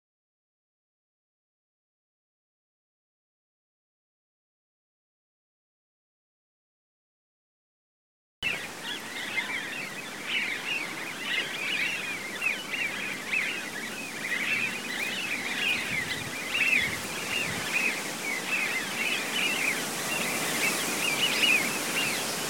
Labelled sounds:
Grey Hypocolius (Hypocolius ampelinus)
- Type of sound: call
- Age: adult
- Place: Mudayy, Dhofar, Oman
- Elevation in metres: 500
- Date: 2022-03-09 16:30
- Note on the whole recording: Flock of c. 15 birds feeding and loafing in a small patch of date palms